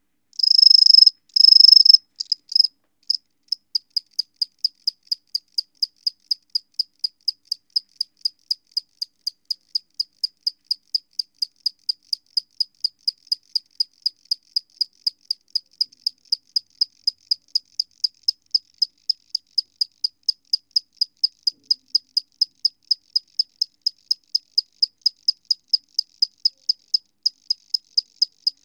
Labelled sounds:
Two-spotted Cricket (Gryllus bimaculatus)
- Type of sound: courtship song
- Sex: male
- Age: adult
- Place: from pet shop, Netherlands
- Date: 1992-08-12
- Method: studio recording
- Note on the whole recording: balts, af en toe te hard